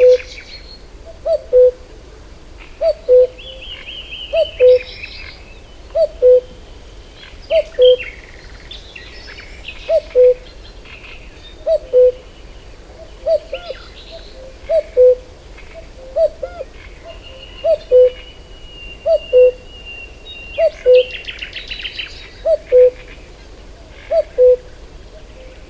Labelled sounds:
Common Cuckoo (Cuculus canorus)